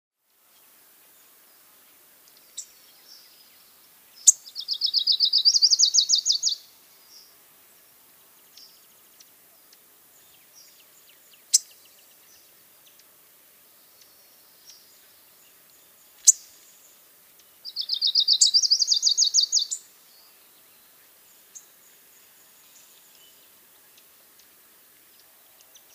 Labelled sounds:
Lucy's Warbler (Leiothlypis luciae)
- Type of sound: call, song
- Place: Florida Canyon, Pima, Arizona, United States
- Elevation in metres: 1400
- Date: 2015-05-04 07:53
- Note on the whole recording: when I stopped my car to record singing bird, another one made several calls at beginning of recording, presumably alarmed by my presence, I didn't see the singing bird mesquite habitat